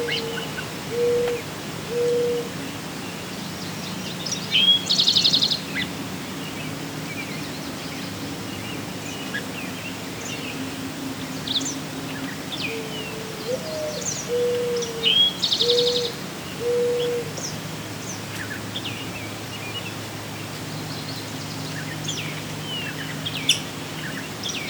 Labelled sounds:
Eastern Towhee (Pipilo erythrophthalmus)
- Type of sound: song